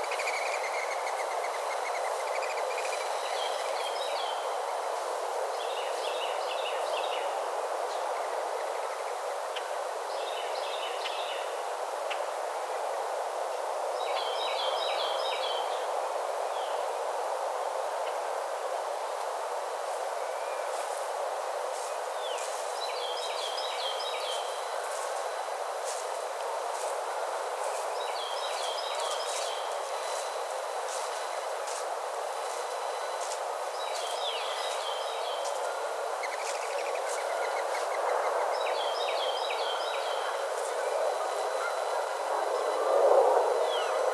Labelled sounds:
Mourning Dove (Zenaida macroura)
- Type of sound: flight call